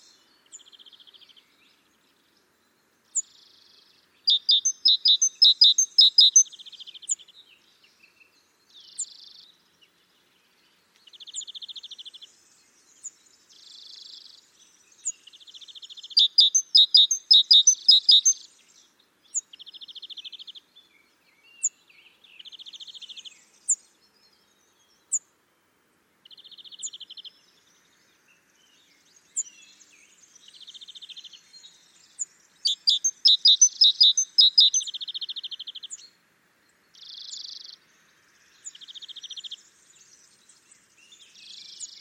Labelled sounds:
Great Tit (Parus major)
- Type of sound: song